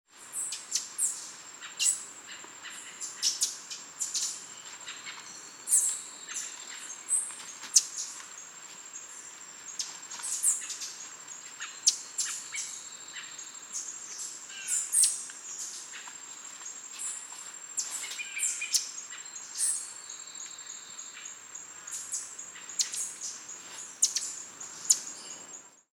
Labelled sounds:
Tawny-crested Tanager (Tachyphonus delatrii)
- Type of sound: call
- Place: Ibe Igar trail, Nusagandi, Panama
- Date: 2015-02-22 9:00